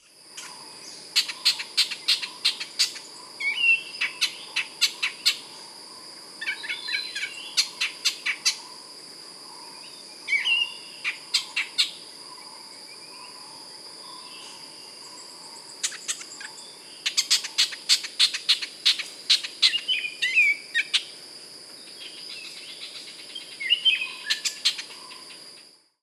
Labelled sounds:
Ochraceous Bulbul (Alophoixus ochraceus)
- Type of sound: song
- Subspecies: sordidus
- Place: Fraser's Hill, Pahang, Malaysia
- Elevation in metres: 1200
- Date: 2019-09-12 08:00